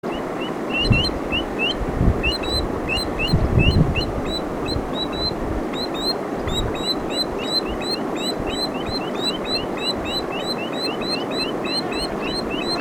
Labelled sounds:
Grey-tailed Tattler (Tringa brevipes)
- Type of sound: alarm call
- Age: juvenile
- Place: Momskiy Natsional'nyy Ulus, Sakha Republic, Russian Federation
- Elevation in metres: 1200
- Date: 2021-06-27 20:00